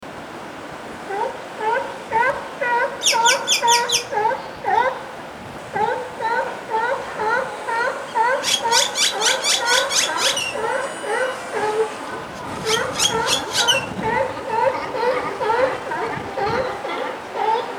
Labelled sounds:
Great-tailed Grackle (Quiscalus mexicanus)
- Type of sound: call, song
- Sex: male
- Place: Ventura, Ventura County, California, United States
- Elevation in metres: 10
- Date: 2018-09-30 17:27
- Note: A male Great-tailed Grackle goes OFF. It was notably short-tailed, as were all the Great-tailed Grackles (n=20+) I saw in the general vicinity. California sea lions are bellowing in the background